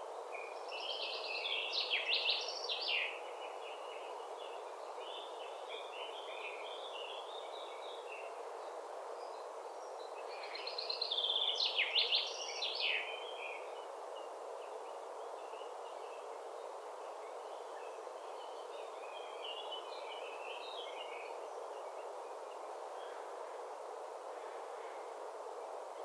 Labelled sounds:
Common Chaffinch (Fringilla coelebs)
- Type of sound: song